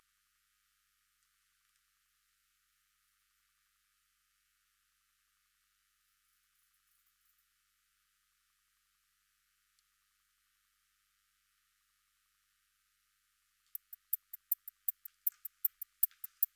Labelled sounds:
Hvar Saw Bush-cricket (Barbitistes kaltenbachi)
- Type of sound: calling song
- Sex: male
- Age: adult
- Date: 2006-06-04
- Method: studio recording
- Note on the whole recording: original filename: BAKA0611.wav, 1 kHz Hochpass